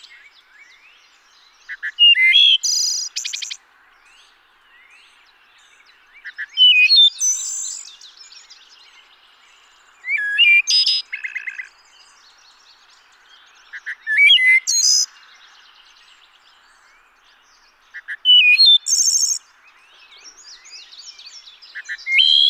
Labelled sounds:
Wood Thrush (Hylocichla mustelina)
- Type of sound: song